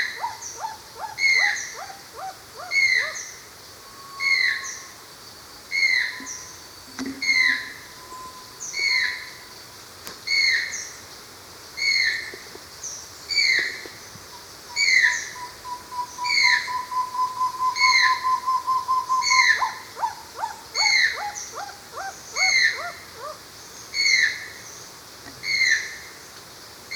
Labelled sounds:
Channel-billed Toucan (Ramphastos vitellinus)
- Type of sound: song